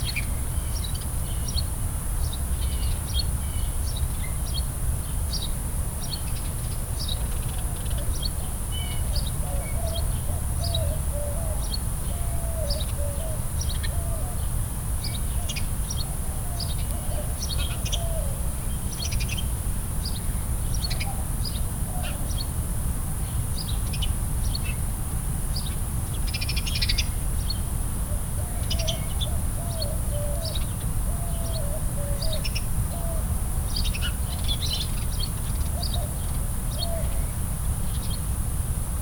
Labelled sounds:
House Sparrow (Passer domesticus)
- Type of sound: song